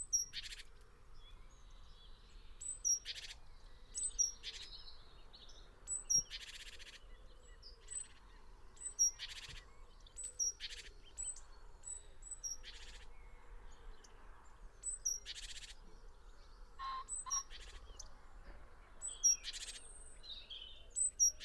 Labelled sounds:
Great Tit (Parus major)
- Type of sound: call